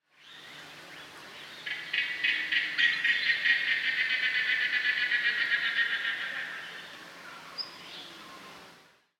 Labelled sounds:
Australasian Darter (Anhinga novaehollandiae)
- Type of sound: song
- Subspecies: novaehollandiae
- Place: Sweetwater Lake, Lakefield NP, Queensland, Australia
- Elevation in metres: 20
- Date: 2018-09-02 07:30